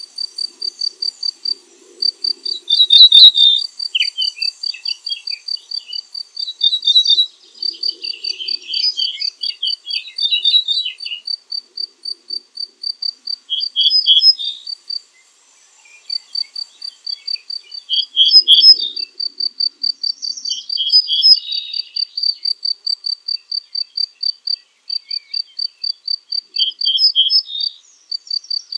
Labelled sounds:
Ortolan Bunting (Emberiza hortulana)
- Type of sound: song